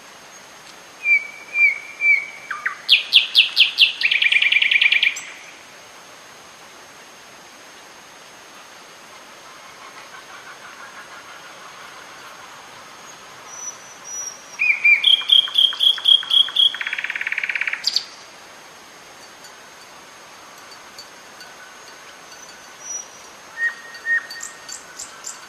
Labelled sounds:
Thrush Nightingale (Luscinia luscinia)
- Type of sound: song